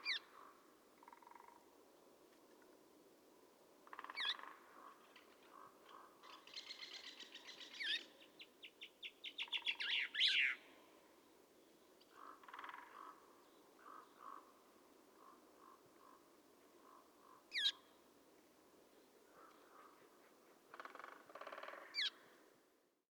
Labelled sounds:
Tenerife Blue Chaffinch (Fringilla teydea)